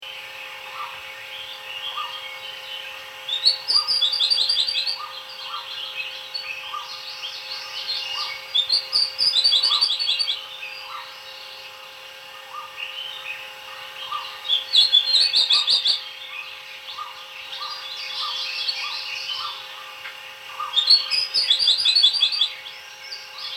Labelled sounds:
White-spectacled Warbler (Phylloscopus intermedius)
- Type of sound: song
- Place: Mount Lang Bian, Vietnam
- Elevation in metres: 2500